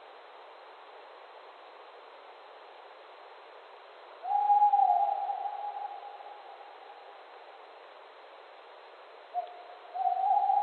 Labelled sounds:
Tawny Owl (Strix aluco)
- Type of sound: song